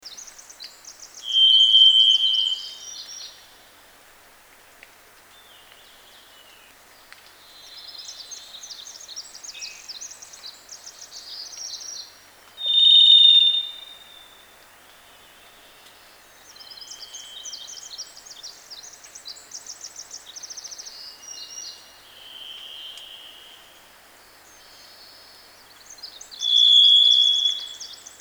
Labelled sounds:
Varied Thrush (Ixoreus naevius)
- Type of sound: song
- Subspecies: naevius
- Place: Lowell Point, Kenai Peninsula, Alaska, United States
- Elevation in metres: 30
- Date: 2015-06-06 04:42